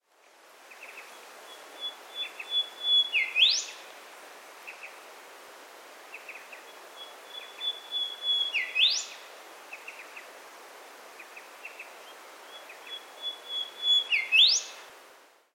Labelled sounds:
Western Whistler (Pachycephala fuliginosa)
- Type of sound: song
- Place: Mount Remarkable National Park (near Wilmington), South Australia, Australia
- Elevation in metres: 220
- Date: 2013-07-07 12:00